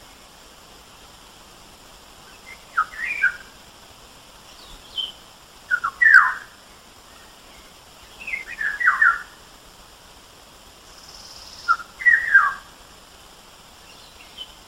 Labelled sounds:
Eurasian Golden Oriole (Oriolus oriolus)
- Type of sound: song